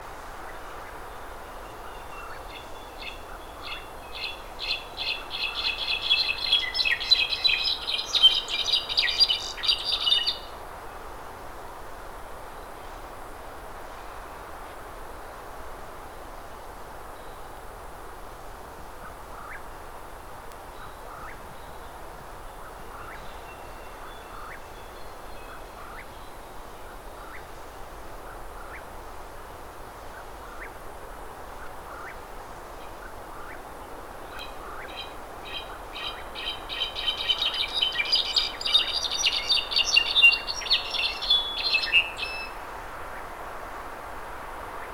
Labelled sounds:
Brown-backed Solitaire (Myadestes occidentalis)
- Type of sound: song
- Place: Cerro San Felipe (La Cumbre), Oaxaca 2600 -, Mexico
- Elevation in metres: 2800
- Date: 2001-03-21 06:00